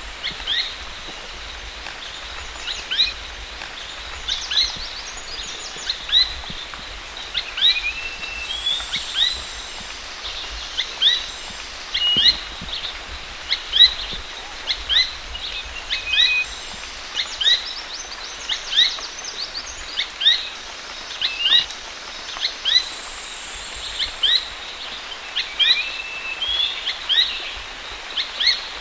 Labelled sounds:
Azara's Spinetail (Synallaxis azarae)
- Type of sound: song